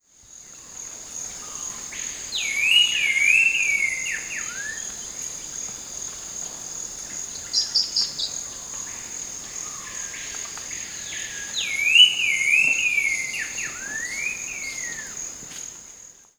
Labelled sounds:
Red-and-black Grosbeak (Periporphyrus erythromelas)
- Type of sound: song
- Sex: male
- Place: Fredberg logging road, Sipaliwini, Suriname
- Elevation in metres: 90
- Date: 2023-03-01 09:00